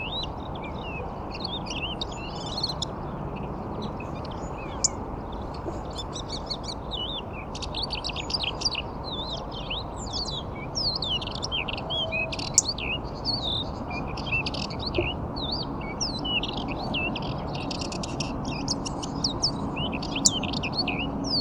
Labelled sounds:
Crested Lark (Galerida cristata)